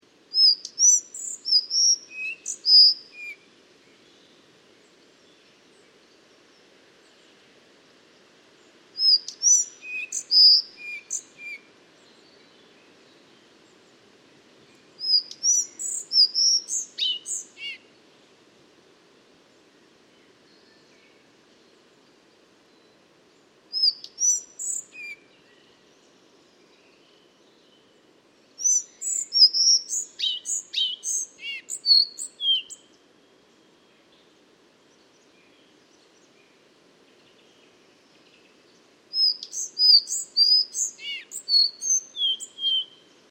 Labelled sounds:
Collared Flycatcher (Ficedula albicollis)
- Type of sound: song
- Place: Bialowieza, Poland
- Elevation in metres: 170
- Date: 2012-05-19 00:00